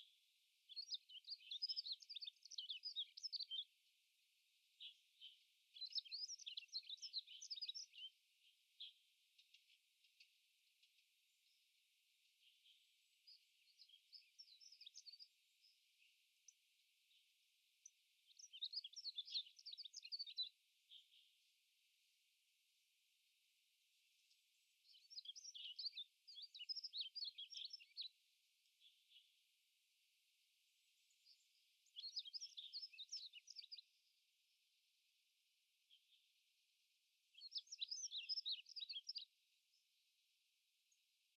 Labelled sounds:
Yellow-throated Bunting (Emberiza elegans)